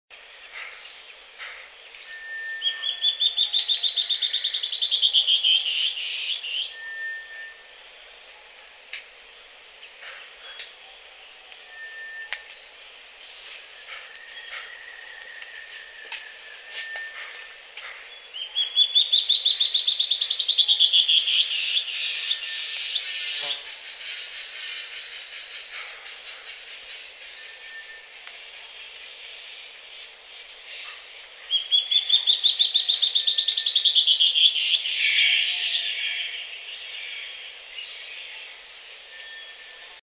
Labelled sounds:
Band-tailed Antbird (Hypocnemoides maculicauda)
- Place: Amazonia Lodge, Alto Madre de Dios, Peru
- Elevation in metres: 550
- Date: 2011-11-06 12:30